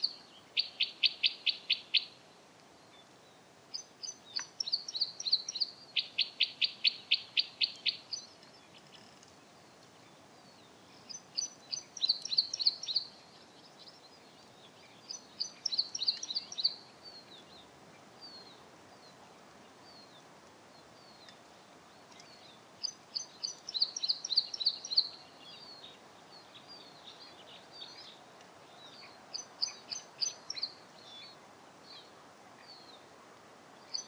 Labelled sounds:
Red Crossbill (Loxia curvirostra)